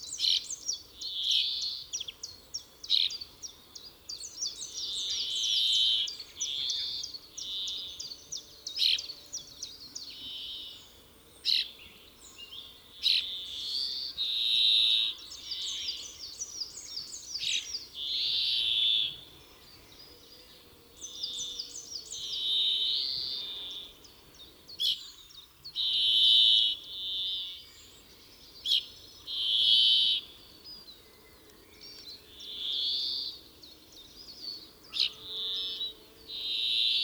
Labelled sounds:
Brambling (Fringilla montifringilla)
- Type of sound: song